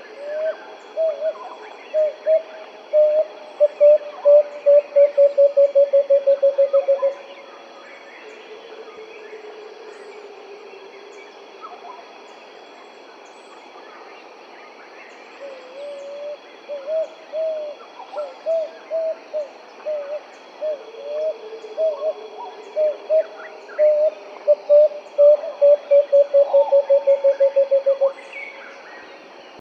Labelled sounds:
Emerald-spotted Wood Dove (Turtur chalcospilos)
- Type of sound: song